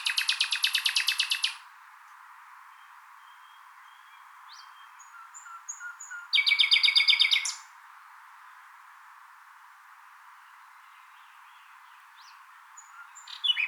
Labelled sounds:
Common Nightingale (Luscinia megarhynchos)
- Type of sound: song